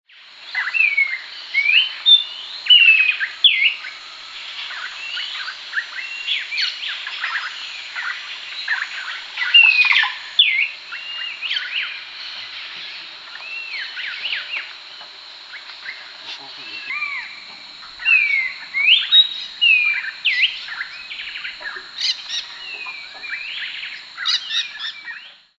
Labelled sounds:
Varzea Schiffornis (Schiffornis major)
- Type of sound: song
- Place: Puerto Nariño, Amazonas, Colombia
- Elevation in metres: 90
- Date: 2019-07-20 09:30